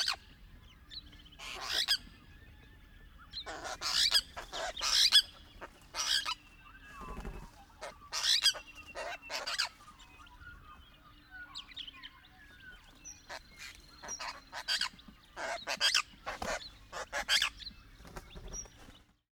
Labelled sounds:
Apostlebird (Struthidea cinerea)
- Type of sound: call